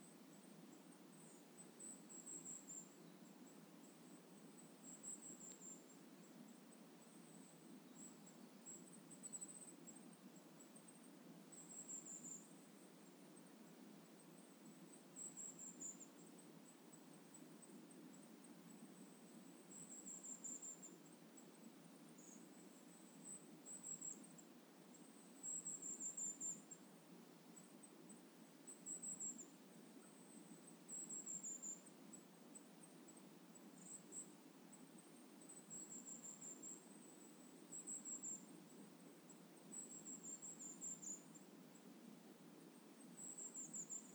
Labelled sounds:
Goldcrest (Regulus regulus)
- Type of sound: call